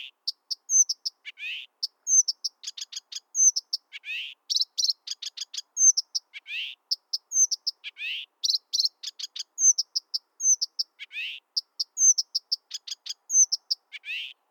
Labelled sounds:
Blyth's Reed Warbler (Acrocephalus dumetorum)
- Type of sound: song